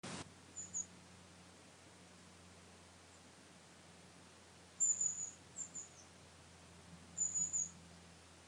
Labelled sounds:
Long-tailed Tit (Aegithalos caudatus)
- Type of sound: call
- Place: Siebentischwald, Augsburg, Bavarian Swabia, Bavaria, Germany
- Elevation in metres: 500
- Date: 2017-11-09 09:00